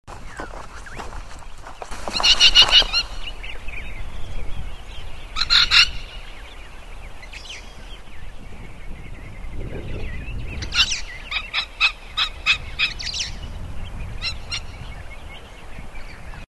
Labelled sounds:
Brown-chested Lapwing (Vanellus superciliosus)
- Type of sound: call
- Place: north of Lk Mburo NP, Uganda
- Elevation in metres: 1265
- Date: 2015-09-13 14:34